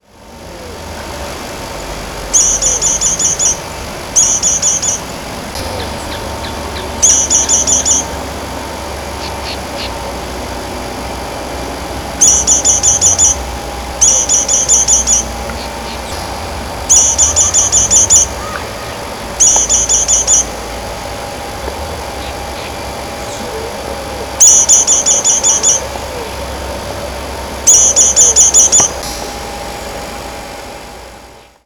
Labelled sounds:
White-throated Hummingbird (Leucochloris albicollis)
- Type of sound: song
- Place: Monte Verde, Camanducaia, Minas Gerais State, Brazil
- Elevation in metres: 1600
- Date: 2004-08-13 10:00